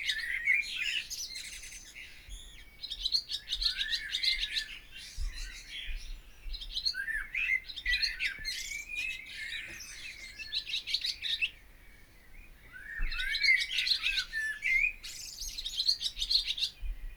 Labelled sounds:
Barn Swallow (Hirundo rustica)
- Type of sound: song